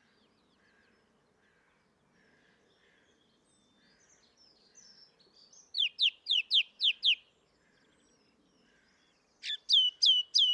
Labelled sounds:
Song Thrush (Turdus philomelos)